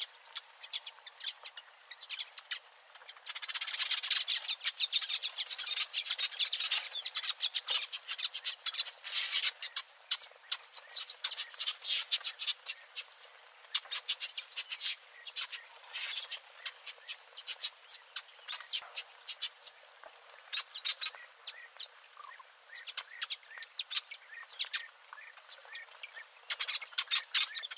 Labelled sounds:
Black-headed Weaver (Ploceus melanocephalus)